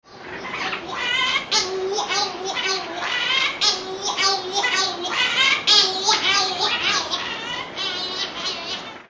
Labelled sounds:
Cory's Shearwater (Calonectris borealis)
- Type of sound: call
- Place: Selvagem Grande, Ilhas Selvagens, Portugal
- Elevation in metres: 100
- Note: Birds flying around a nesting colony